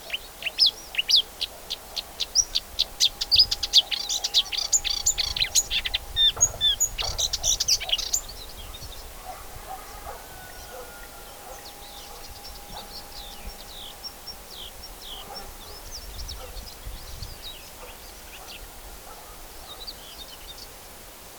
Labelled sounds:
Marsh Warbler (Acrocephalus palustris)
- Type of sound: song